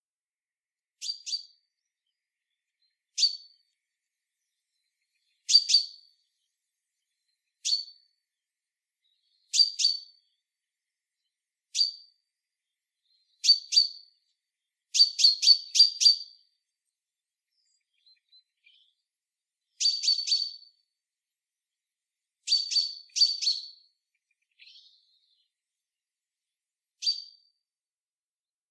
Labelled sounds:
Common Chaffinch (Fringilla coelebs)
- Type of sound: call
- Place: Essen-Werden, Ruhrgebiet, Nordrhein-Westfalen, Germany
- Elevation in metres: 90
- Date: 2016-10-30 10:03